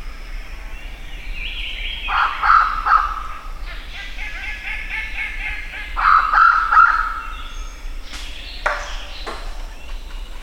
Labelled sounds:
Grey Peacock-Pheasant (Polyplectron bicalcaratum)
- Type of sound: call